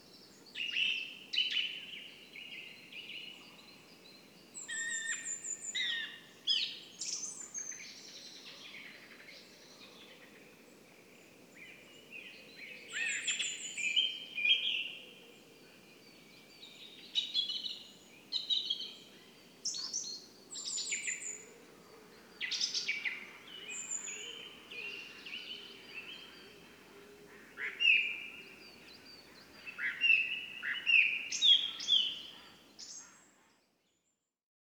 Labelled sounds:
Song Thrush (Turdus philomelos)
- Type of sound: song